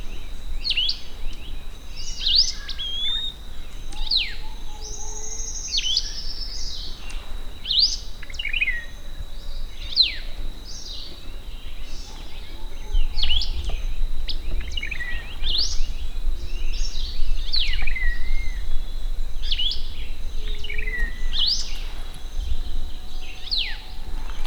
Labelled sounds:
Plumbeous Vireo (Vireo plumbeus)
- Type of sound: song
- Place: San Antonio, Cayo District, Belize
- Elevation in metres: 400
- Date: 2023-04-25 07:01